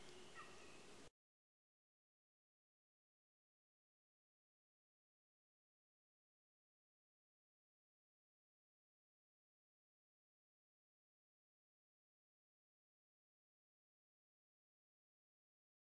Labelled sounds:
Golden Eagle (Aquila chrysaetos)
- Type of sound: begging call
- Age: nestling
- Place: Lycksele Municipality, Västerbottens län, Sweden
- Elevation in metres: 220
- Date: 2022-06-07 20:54
- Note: An unmodified single begging call from a Golden Eagle nestling. Begging calls are repeated in series of variable length. Territory code: Lyk10AC; coordinates given are not for that site but for the center of Lycksele municipality. Habitat: hillside with coniferous forest of pine (Pinus sylvestris) and spruce (Picea abies), altidude: approx. 280 m asl